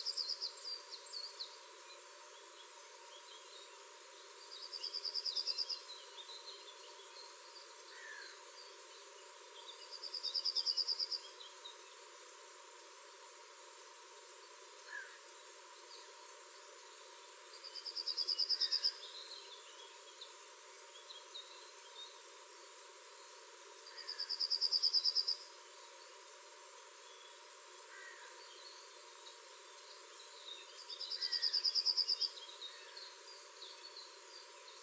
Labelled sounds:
Eurasian Blackcap (Sylvia atricapilla)
- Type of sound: song